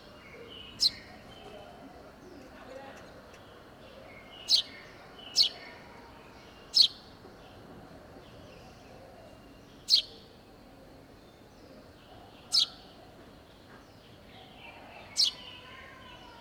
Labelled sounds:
Eurasian Tree Sparrow (Passer montanus)
- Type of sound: call